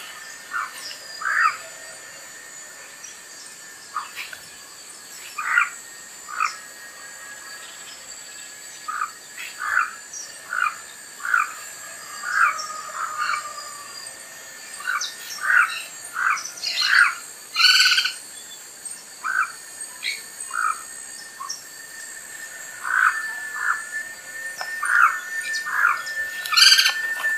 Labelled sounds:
Guira Cuckoo (Guira guira)
- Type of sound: call